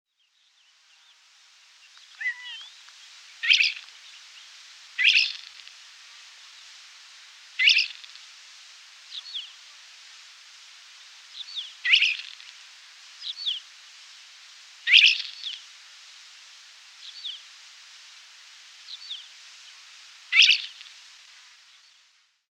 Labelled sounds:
Isabelline Wheatear (Oenanthe isabellina)
- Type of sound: song
- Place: Borandyasu, Kazakhstan
- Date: 2006-05-17